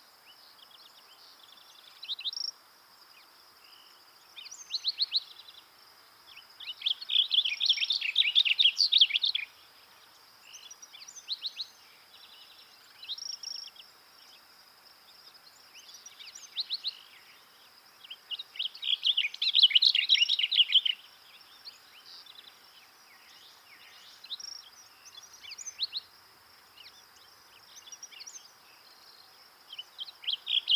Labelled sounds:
Blue Grosbeak (Passerina caerulea)
- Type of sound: song